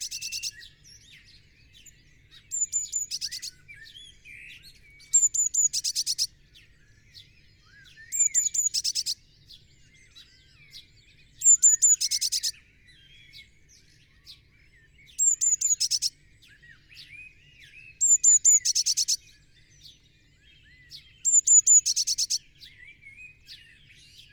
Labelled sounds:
Eurasian Blue Tit (Cyanistes caeruleus)
- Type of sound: call, song
- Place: Ryedale District (near Helperthorpe), North Yorkshire, England, United Kingdom
- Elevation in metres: 80
- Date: 2017-04-14 05:36